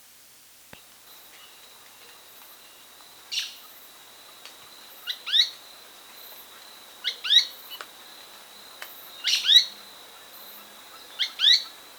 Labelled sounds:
Azara's Spinetail (Synallaxis azarae)
- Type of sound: song
- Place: Bremen-Buenos Aires, Vereda Cruces, Filandia, Quindío, Colombia
- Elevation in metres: 1930
- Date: 2008-02-06 06:10
- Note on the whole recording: ID accurancy: 90%. Habitat: Understory of low montane forest. Weather: Sunny and clear sky. Code: OHM023A_0222 Synallaxis azarae. Equipment: Marantz PMD 222 with Sennheiser ME 66, TDK 60 SA-II